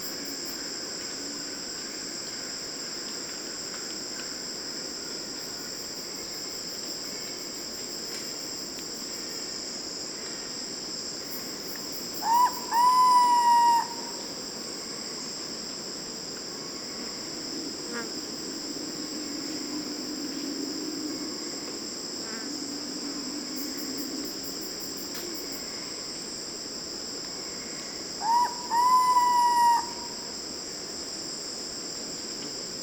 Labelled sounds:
Ivory-breasted Pitta (Pitta maxima)
- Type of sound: song